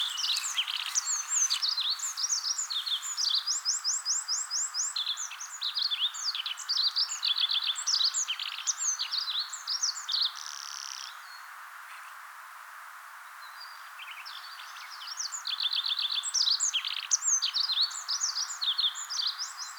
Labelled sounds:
Olive-backed Pipit (Anthus hodgsoni)
- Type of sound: song
- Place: Rechka Mishiha village at Baikal Ringing Station, Tankhoy, Irkutsk, Russian Federation
- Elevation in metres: 461
- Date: 2018-05-27 18:03